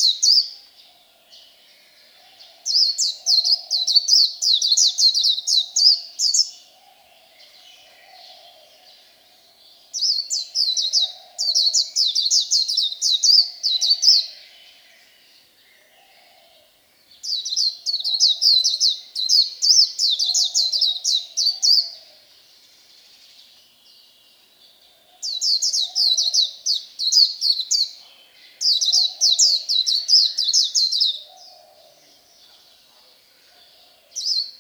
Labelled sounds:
Swinhoe's White-eye (Zosterops simplex)